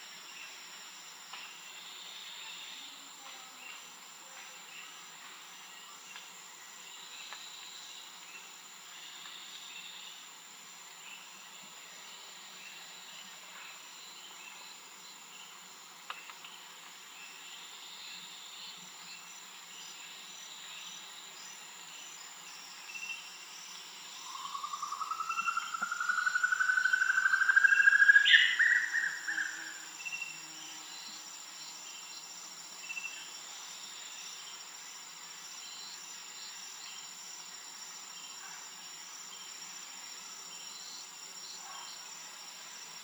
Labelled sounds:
Greyish Mourner (Rhytipterna simplex)
- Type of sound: song